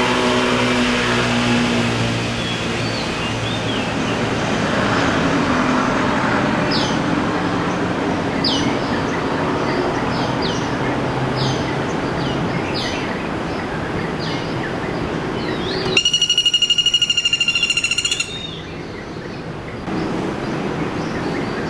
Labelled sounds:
Common Flameback (Dinopium javanense)
- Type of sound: call